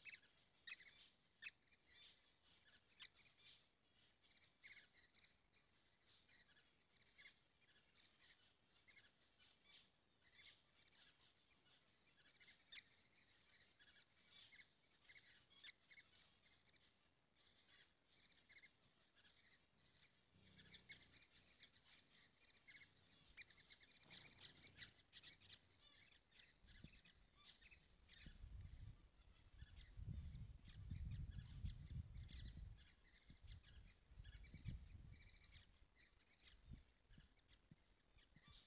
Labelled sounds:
Painted Finch (Emblema pictum)